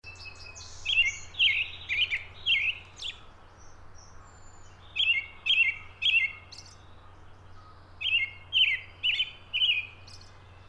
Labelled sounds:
American Robin (Turdus migratorius)
- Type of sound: song
- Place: Swan Lake, Victoria, Vancouver Island, BC, Canada
- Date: 2013-05-01 10:20